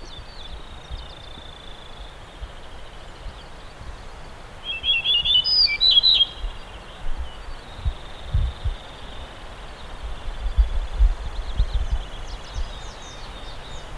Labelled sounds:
Yellow-breasted Bunting (Emberiza aureola)